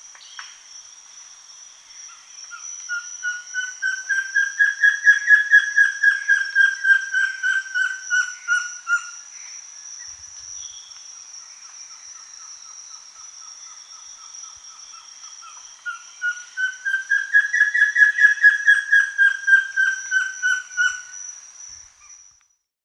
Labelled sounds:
Buff-throated Woodcreeper (Xiphorhynchus guttatus)
- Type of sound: song